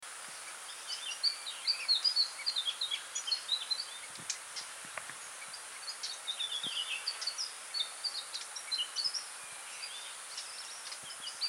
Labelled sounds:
Olive Sunbird (Cyanomitra olivacea)
- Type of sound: song
- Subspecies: neglecta
- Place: Arusha National Park, big clearing above Fig Tree, Arusha Region, Tanzania
- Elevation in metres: 2000
- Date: 2017-11-10 09:02
- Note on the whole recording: [many thanks to James Bradley for assisting with identification]